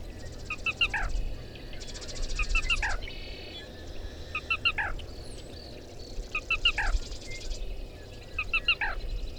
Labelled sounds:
Black Rail (Laterallus jamaicensis)
- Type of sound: song
- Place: Lower Latham, Weld County, Colorado, United States
- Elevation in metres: 1400
- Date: 2018-06-06 20:45
- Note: Same bird as in XC419190